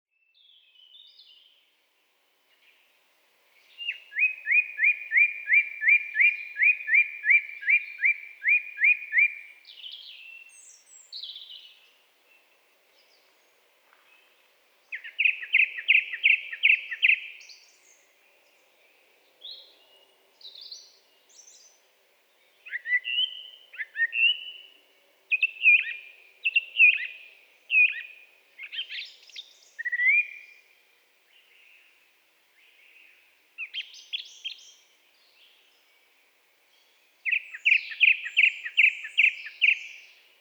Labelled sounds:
Song Thrush (Turdus philomelos)
- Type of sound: song
- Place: Furnes, Hosbjor, county of Hedmark, Norway
- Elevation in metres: 420
- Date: 2013-06-12 00:00